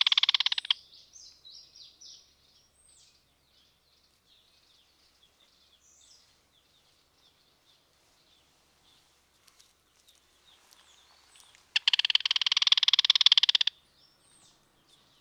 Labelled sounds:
Peruvian Treehunter (Thripadectes scrutator)
- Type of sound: song